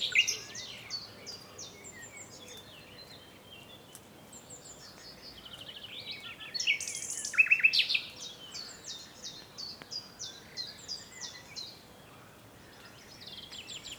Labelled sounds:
Common Nightingale (Luscinia megarhynchos)
- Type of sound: song